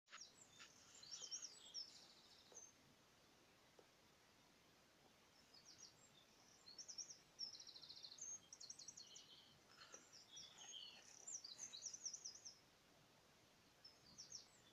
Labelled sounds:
Eurasian Wren (Troglodytes troglodytes)
- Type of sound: begging song
- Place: Saint-Quay-Portrieux, Côtes-d'Armor, Bretagne, France
- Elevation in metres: 40
- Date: 2017-03-19 16:30